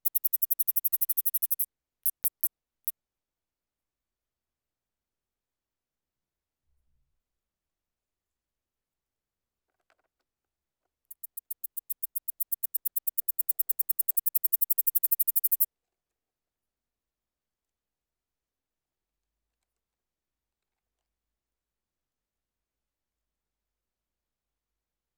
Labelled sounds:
Martinez's Saddle Bush-cricket (Platystolus martinezii)
- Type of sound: calling song